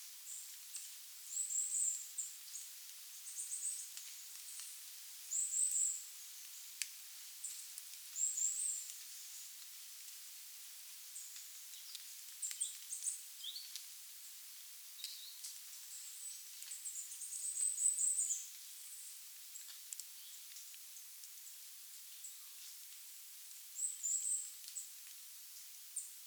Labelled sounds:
Goldcrest (Regulus regulus)
- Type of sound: song
- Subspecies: teneriffae
- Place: Tenerife (near Erjos), Santa Cruz de Tenerife, Canarias, Spain
- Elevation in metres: 1000
- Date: 2019-11-08 11:30